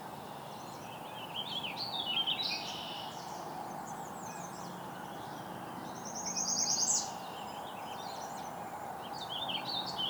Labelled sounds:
American Redstart (Setophaga ruticilla)
- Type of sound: song